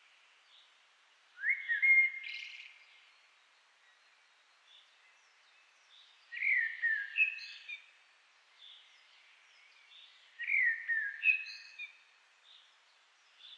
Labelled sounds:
Common Blackbird (Turdus merula)
- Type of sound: song